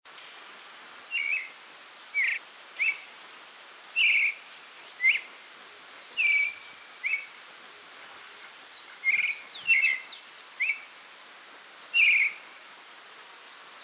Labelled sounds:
Creamy-bellied Thrush (Turdus amaurochalinus)